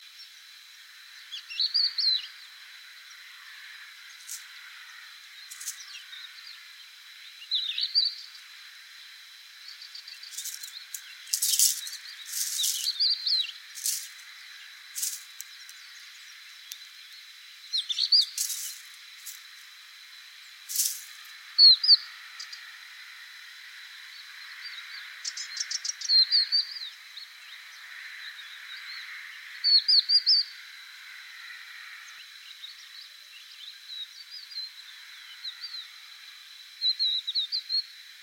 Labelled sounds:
Crested Lark (Galerida cristata)
- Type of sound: call, song
- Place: Cortijo Salinas, Montecorte, Málaga, Andalucía, Spain
- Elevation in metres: 460
- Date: 2016-10-05 07:00
- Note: H5 and Telinga stereo PIP w small parabola